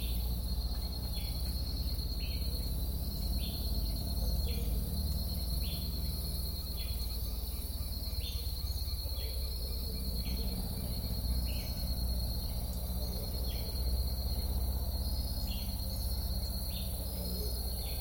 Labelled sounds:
Ruby-crowned Tanager (Tachyphonus coronatus)
- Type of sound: song